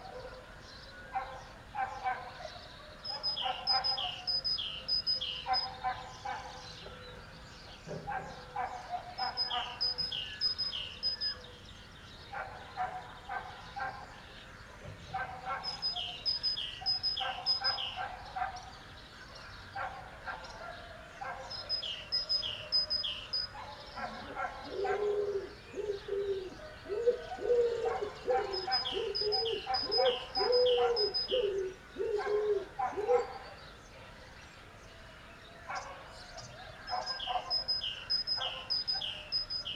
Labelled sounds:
Common Wood Pigeon (Columba palumbus)
- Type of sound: song